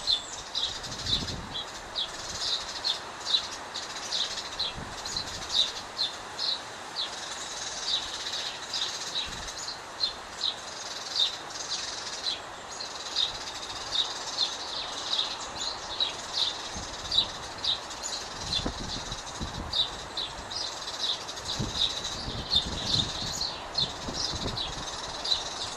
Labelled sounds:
Eurasian Tree Sparrow (Passer montanus)
- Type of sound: call